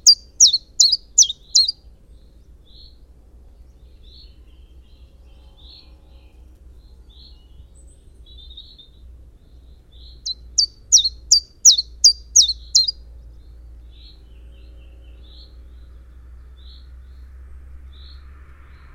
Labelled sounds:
Common Chiffchaff (Phylloscopus collybita)
- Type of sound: song